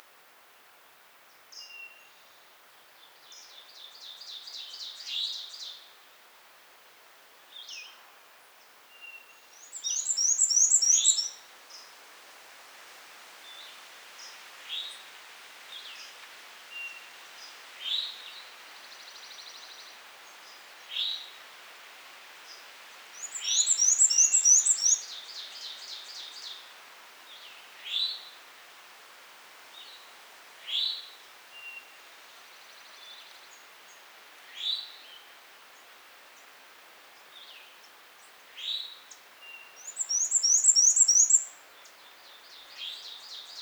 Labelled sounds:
Black-and-white Warbler (Mniotilta varia)
- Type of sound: song
- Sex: male
- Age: adult
- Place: GWNF, Emerald Pond, Page County, Virginia, United States
- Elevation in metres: 750
- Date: 2023-05-18 12:12